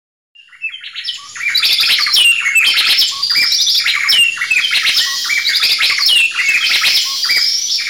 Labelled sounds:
Bay Wren (Cantorchilus nigricapillus)
- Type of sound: song
- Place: Near Lake Arenal, Alajuela, Costa Rica
- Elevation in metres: 600
- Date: 2016-08-07 09:30